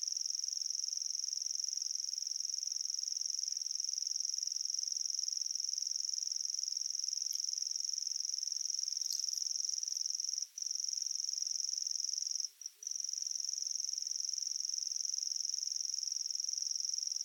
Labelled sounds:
Common Grasshopper Warbler (Locustella naevia)
- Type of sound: song